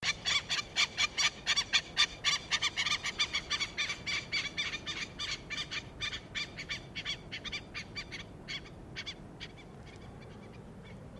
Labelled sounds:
Black-necked Stilt (Himantopus mexicanus)
- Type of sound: call
- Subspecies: knudseni
- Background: Nene (Branta sandvicensis)
- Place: Kauai County, Hawaii, United States
- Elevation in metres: 0
- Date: 2015-01-10 15:30